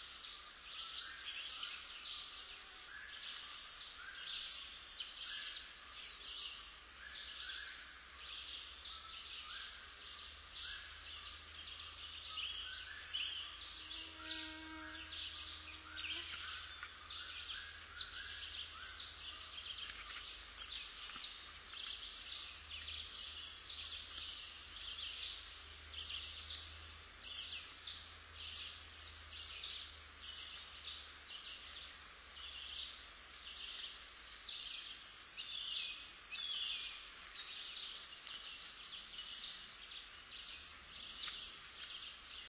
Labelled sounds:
Versicolored Emerald (Chrysuronia versicolor)
- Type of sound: song